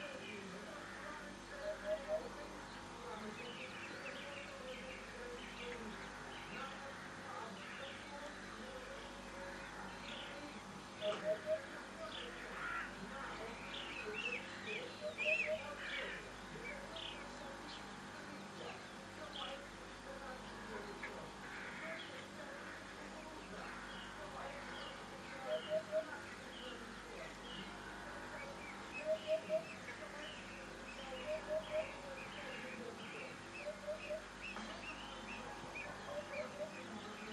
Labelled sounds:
Eurasian Hoopoe (Upupa epops)
- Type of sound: song